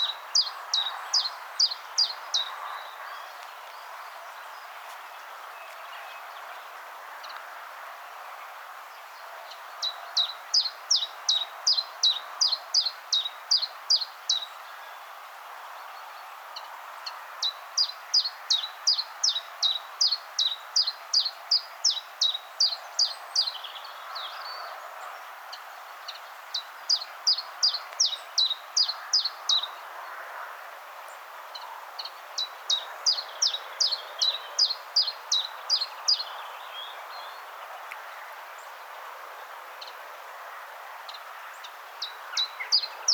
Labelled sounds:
Common Chiffchaff (Phylloscopus collybita)
- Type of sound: song